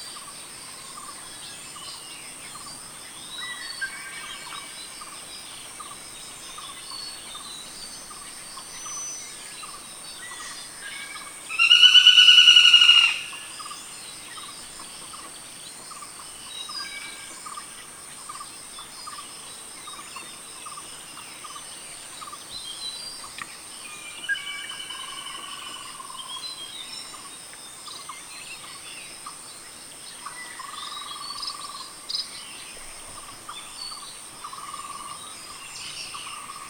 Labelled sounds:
Rufous Woodpecker (Micropternus brachyurus)